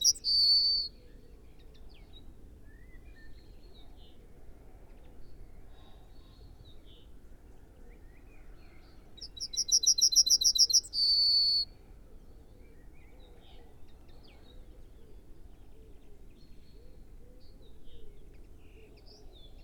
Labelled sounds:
Yellowhammer (Emberiza citrinella)
- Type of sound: song